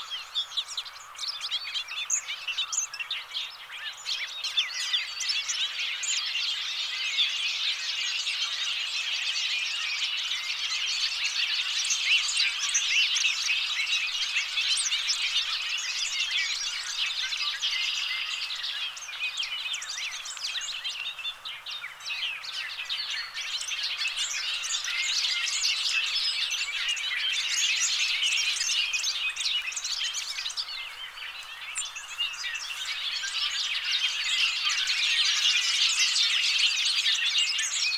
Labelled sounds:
Bobolink (Dolichonyx oryzivorus)
- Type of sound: song